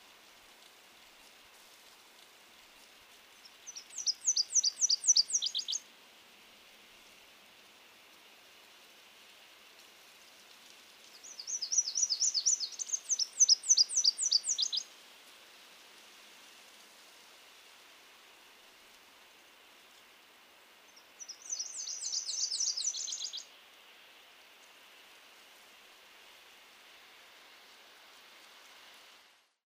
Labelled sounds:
Nashville Warbler (Leiothlypis ruficapilla)
- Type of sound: song